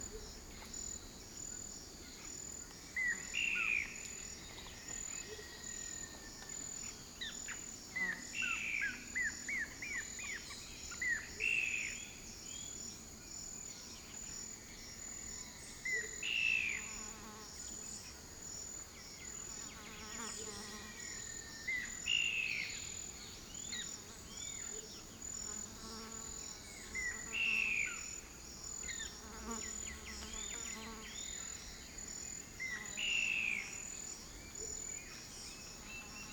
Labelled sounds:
Riparian Antbird (Cercomacroides fuscicauda)
- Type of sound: call, song
- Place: Extrema, Bolivia
- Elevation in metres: 260
- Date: 2021-10-16 07:29
- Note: The habitat: mainly bamboo and scrub, a few tall trees were left